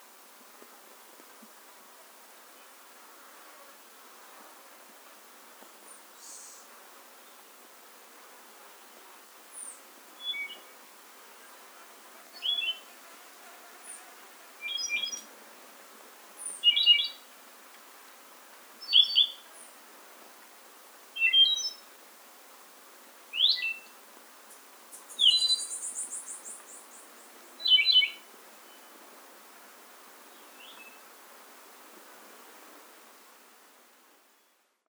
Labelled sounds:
Andean Solitaire (Myadestes ralloides)
- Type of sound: song